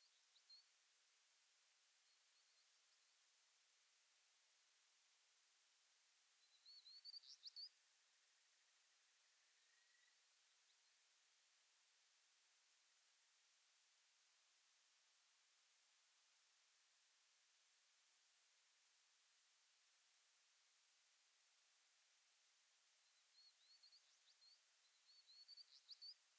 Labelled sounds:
Smith's Longspur (Calcarius pictus)
- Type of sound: song